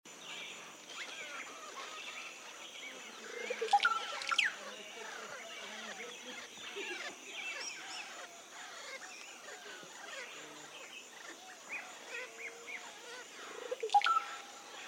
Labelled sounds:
Russet-backed Oropendola (Psarocolius angustifrons)
- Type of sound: call, song
- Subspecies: alfredi
- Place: Rio Chandless, Parque Estadual Chandless, Manoel Urbano, Acre, Brazil
- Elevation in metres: 190
- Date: 2008-02-15 14:25
- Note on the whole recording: DCB 600-4